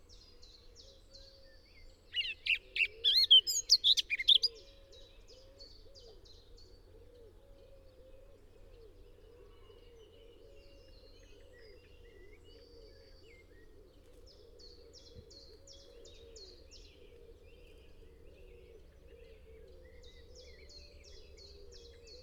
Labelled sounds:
Eurasian Blackcap (Sylvia atricapilla)
- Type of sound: song